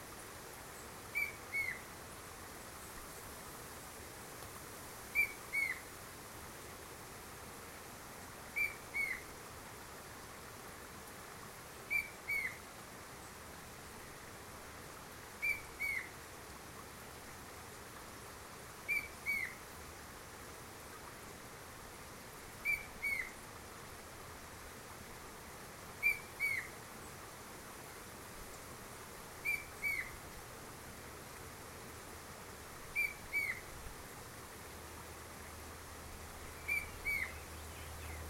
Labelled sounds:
Urubamba Antpitta (Grallaria occabambae)
- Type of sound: song